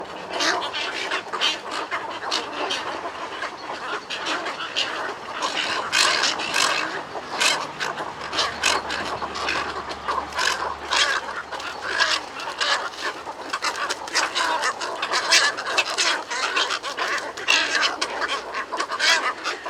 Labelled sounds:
Western Cattle Egret (Bubulcus ibis)
- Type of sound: alarm call, call, flight call, nocturnal flight call
- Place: Arrondissement de Quimper (near Pont-Croix), Finistère, Bretagne, France
- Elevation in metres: 0
- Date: 2023-10-19 20:00